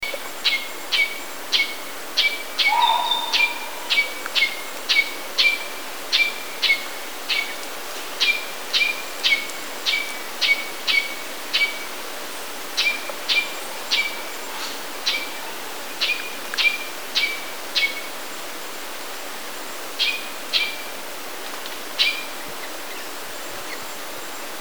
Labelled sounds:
Northern Fantail (Rhipidura rufiventris)
- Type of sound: call
- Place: Waam, Wasur NP, Indonesia
- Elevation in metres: 11
- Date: 2019-08-27 11:00